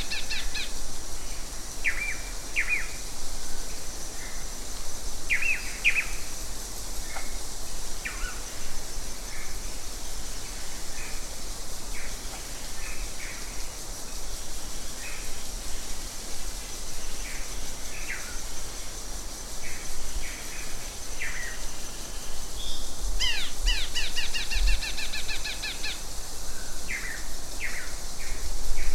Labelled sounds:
Grey-hooded Flycatcher (Mionectes rufiventris)
- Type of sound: song